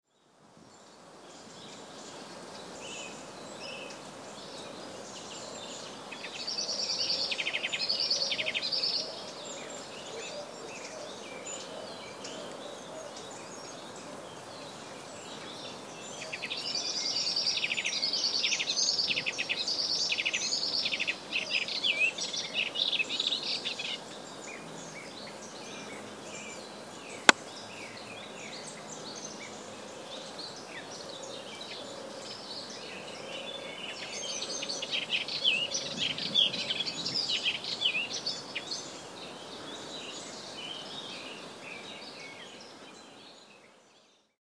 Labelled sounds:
Melodious Warbler (Hippolais polyglotta)
- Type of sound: call, imitation, song, blackbird retreat call imitation, mimicry/imitation
- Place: Sisalde, Ames, A Coruña, Galicia, Spain
- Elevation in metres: 30
- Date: 2020-06-28 09:30